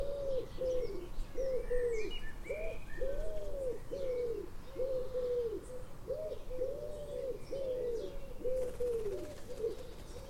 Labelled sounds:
Common Wood Pigeon (Columba palumbus)
- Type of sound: call
- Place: Bangor, North Down, Northern Ireland, United Kingdom
- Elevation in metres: 30
- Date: 2014-06-02 06:00
- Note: Typical Woodpigeon broadcast, consisting of four notes in first stanza but five in all others - except the last, that comprises a solitary note. For more detailed discussion, see XC193878 and XC193757. The interest in this recording is the example of the bird slowing down in part of the 5-noted stanzas, such as just after 0:03 and 0:06. This is not unusual and individuals can also add more oomph to certain notes or, when more than one bird is heard calling, there is often a difference in the global pitch of all utterances - as if one is closer to a baritone voice. Overall, Woodpigeon has one of the deepest voices - if not the deepest - of all birds that vocalise in Ireland